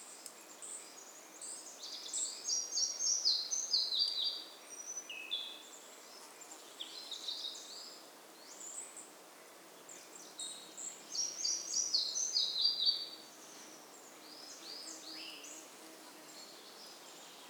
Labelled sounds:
Red-breasted Flycatcher (Ficedula parva)
- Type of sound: song